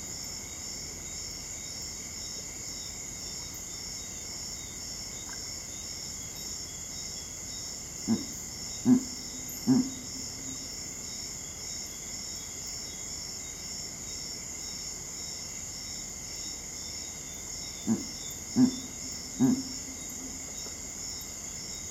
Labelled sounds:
Verreaux's Eagle-Owl (Bubo lacteus)
- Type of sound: call